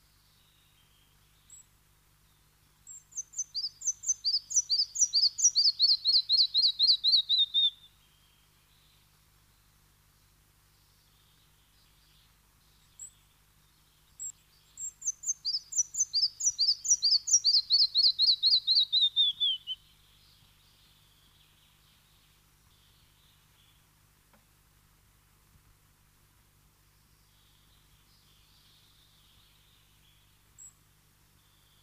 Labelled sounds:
Red-breasted Flycatcher (Ficedula parva)
- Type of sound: song